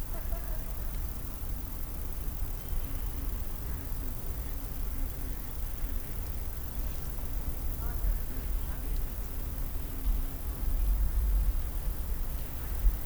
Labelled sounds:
Chorthippus biguttulus
- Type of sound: courtship song